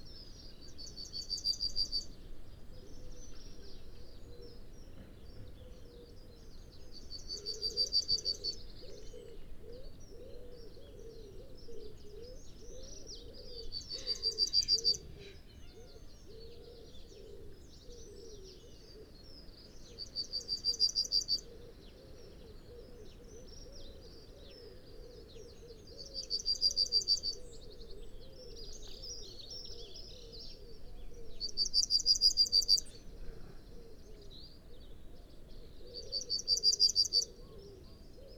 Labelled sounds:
Yellowhammer (Emberiza citrinella)
- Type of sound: song